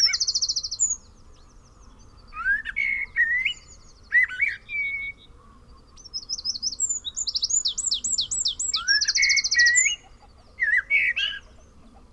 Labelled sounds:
Common Blackbird (Turdus merula)
- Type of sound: song